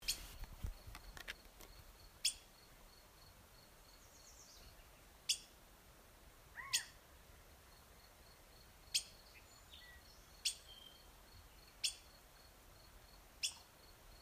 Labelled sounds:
Black-headed Grosbeak (Pheucticus melanocephalus)
- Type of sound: call, song
- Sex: male
- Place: Rafter 7 Ranch, Lyon County, Nevada, United States
- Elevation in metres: 1500
- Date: 2016-06-20 08:30
- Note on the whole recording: Calling, singing, and hopping around/foraging in dense riparian willow thicket about 20' from me. Mate nearby